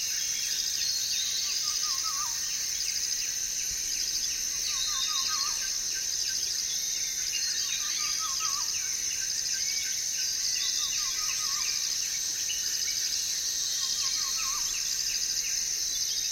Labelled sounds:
Dark-throated Oriole (Oriolus xanthonotus)
- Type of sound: song